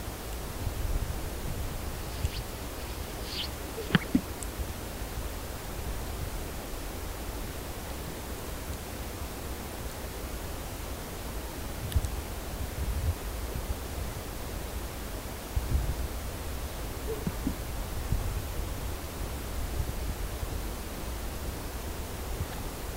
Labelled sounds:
Sage Grouse (Centrocercus urophasianus)
- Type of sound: Song?